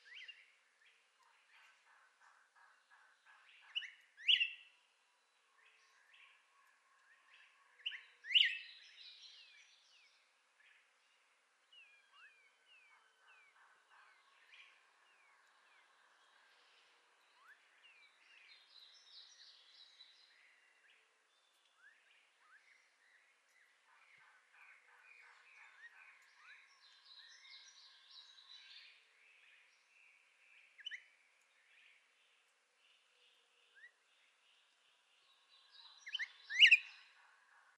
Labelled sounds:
Yellow Grosbeak (Pheucticus chrysopeplus)